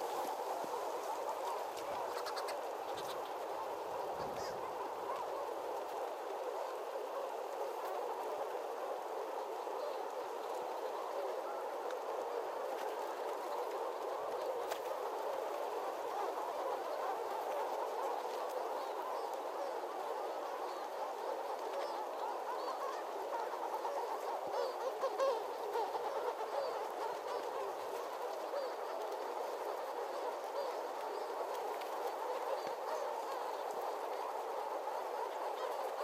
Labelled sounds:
Blue Petrel (Halobaena caerulea)
- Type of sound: song